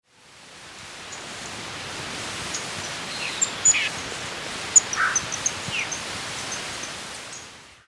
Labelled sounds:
Ecuadorian Piculet (Picumnus sclateri)
- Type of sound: call
- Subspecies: sclateri
- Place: El Oro: Carcabon, Arenillas Ecological Reserve, Ecuador
- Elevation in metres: 20
- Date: 2002-08-03 10:15